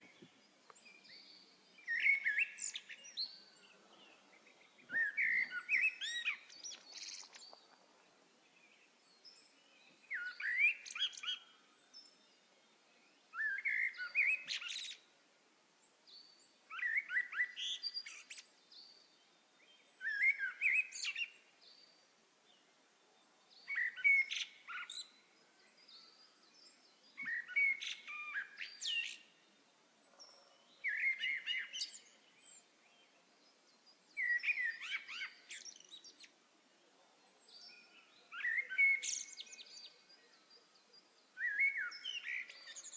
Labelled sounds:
Common Blackbird (Turdus merula)
- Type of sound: song
- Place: Gmina Kłaj, Wieliczka County, Lesser Poland Voivodeship, Poland
- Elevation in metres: 200
- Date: 2014-03-23 07:00